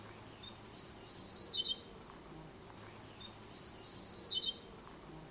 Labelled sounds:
Ortolan Bunting (Emberiza hortulana)
- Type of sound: song
- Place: Altmarkkreis Salzwedel (near Gardelegen), Sachsen-Anhalt, Germany
- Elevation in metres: 50
- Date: 2021-06-05 11:57
- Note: Tascam DR-05X – recording not modified. Habitat: "Drömling" - trees along the roadside